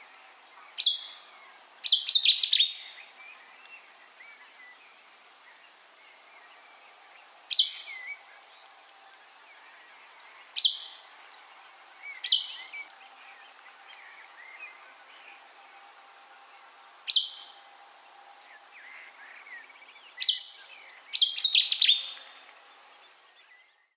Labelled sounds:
Cetti's Warbler (Cettia cetti)
- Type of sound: song